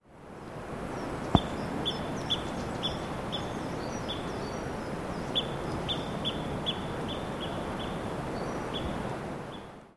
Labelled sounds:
Parrot Crossbill (Loxia pytyopsittacus)
- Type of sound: flight call
- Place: Schaijk, Landerd, North Brabant, Netherlands
- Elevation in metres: 20
- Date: 2013-12-16 12:15